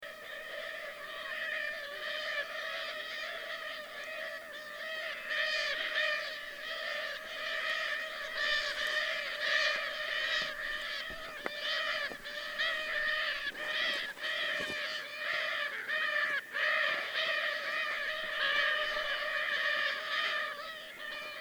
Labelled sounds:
Lear's Macaw (Anodorhynchus leari)
- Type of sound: call
- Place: Canudos, Bahia, Brazil
- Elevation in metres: 380
- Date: 2016-09-01 05:30
- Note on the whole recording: Long recording of the "scenary"